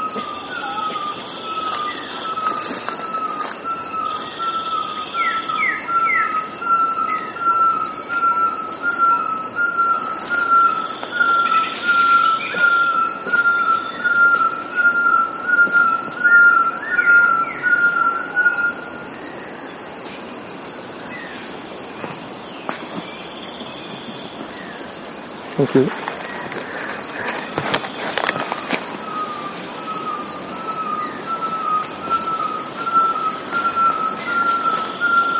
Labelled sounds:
Olive Long-tailed Cuckoo (Cercococcyx olivinus)
- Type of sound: song